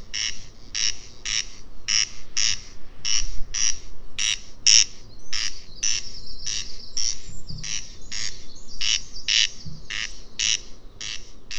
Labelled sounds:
Corn Crake (Crex crex)
- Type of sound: song